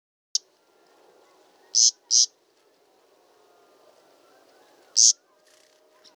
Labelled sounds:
Tawny-flanked Prinia (Prinia subflava)
- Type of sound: alarm call
- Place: Rufisque, Dakar, Senegal
- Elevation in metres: 0
- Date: 2007-02-08 16:30